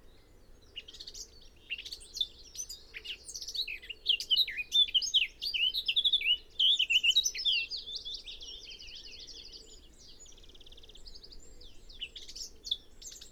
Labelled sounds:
Eurasian Blackcap (Sylvia atricapilla)
- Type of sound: song